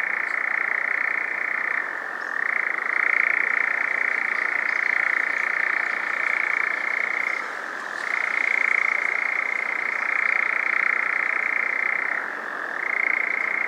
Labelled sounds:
European Nightjar (Caprimulgus europaeus)
- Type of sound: song